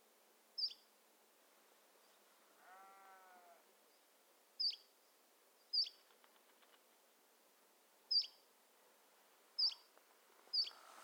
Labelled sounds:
Canary Islands Chiffchaff (Phylloscopus canariensis)
- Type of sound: call